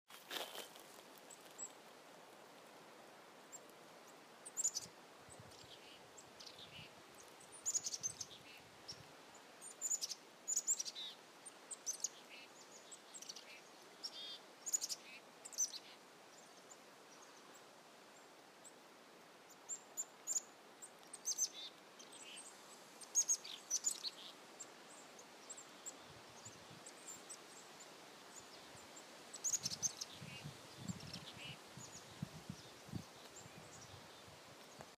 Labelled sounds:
Black-capped Chickadee (Poecile atricapillus)
- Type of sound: call
- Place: Arrow Lake, Unorganized, Kenora District, Ontario, Canada
- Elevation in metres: 340
- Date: 2015-08-17 12:30
- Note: Calling and foraging about 7ft off the ground in a tree no more than 10ft from me, part of a mixed flock of BCCHs, RBNUs, vireos and warblers